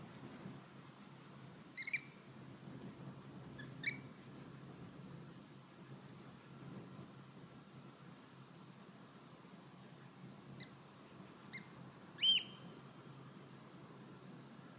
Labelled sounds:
Eurasian Oystercatcher (Haematopus ostralegus)
- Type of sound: nocturnal flight call
- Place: Arrondissement de Chinon (near Savigné-sur-Lathan), Indre-et-Loire, Centre-Val de Loire, France
- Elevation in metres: 90
- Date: 2024-02-06 04:08